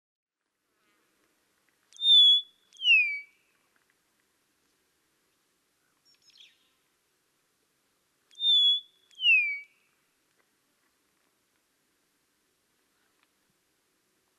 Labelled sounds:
Rosy-patched Bushshrike (Telophorus cruentus)
- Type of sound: song
- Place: Awash National Park, Ethiopia
- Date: 2015-12-05 11:00